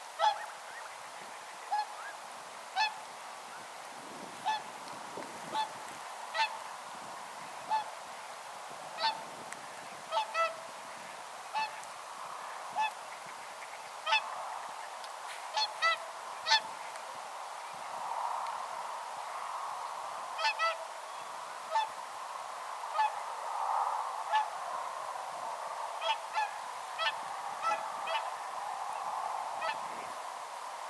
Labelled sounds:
Whooper Swan (Cygnus cygnus)
- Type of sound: alarm call
- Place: Saltfjärden, Kirkkonummi, Uusimaa, Finland
- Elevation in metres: 0
- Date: 2016-03-28 16:47